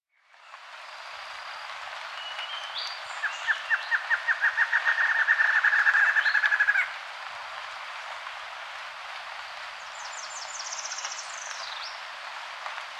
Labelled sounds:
Lined Antshrike (Thamnophilus tenuepunctatus)
- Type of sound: song
- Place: Abra Patricia road, San Martín, Peru
- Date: 2007-12-28 10:15
- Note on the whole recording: ID certainty 100%. (Archiv. tape 523 side A track 36 seq. A)